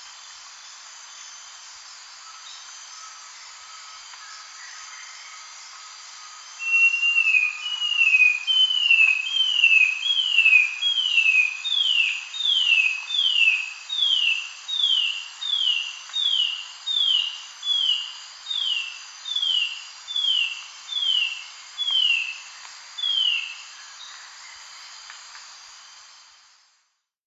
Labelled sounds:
Cinereous Mourner (Laniocera hypopyrra)
- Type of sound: call